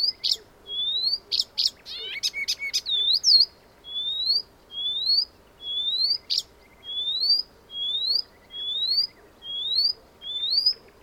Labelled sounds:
Blyth's Reed Warbler (Acrocephalus dumetorum)
- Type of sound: song